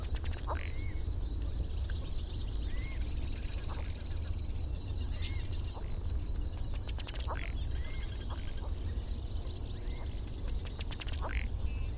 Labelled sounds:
Ruddy Duck (Oxyura jamaicensis)
- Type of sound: song
- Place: Ciénegas del Lerma, México, Mexico
- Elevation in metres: 2600
- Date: 2015-06-21 09:30
- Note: a male display